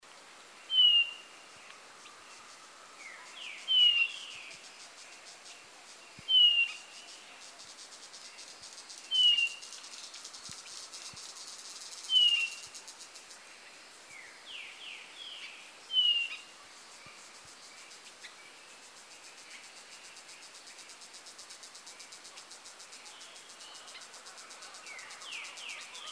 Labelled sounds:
Blue-naped Chlorophonia (Chlorophonia cyanea)
- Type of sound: call
- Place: Itatiaia National Park - Três Picos trail, Brazil
- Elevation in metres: 1250
- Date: 2010-10-24 11:15